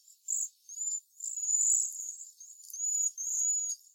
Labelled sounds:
Cedar Waxwing (Bombycilla cedrorum)
- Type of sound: call
- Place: Balcones District Park, Austin, Travis, Texas, United States
- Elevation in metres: 220
- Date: 2013-02-16 09:50
- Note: Large flock (250+) moving between two groups of trees to either side of me. High pass filter used to eliminate significant background noise. Ten cuts from a single 5 minute recording